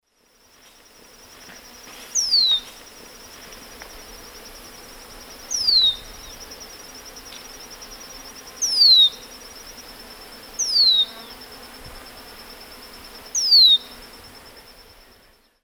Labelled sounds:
Scrub Blackbird (Dives warczewiczi)
- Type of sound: alarm call
- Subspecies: warczewiczi
- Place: Loja: W of San Juan de Pozul, Ecuador
- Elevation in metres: 1600